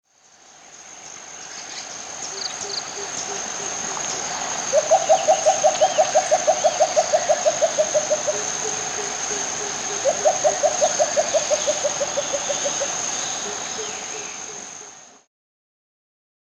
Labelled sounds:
Philippine Coucal (Centropus viridis)
- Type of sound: call
- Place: Angat, Luzon, Philippines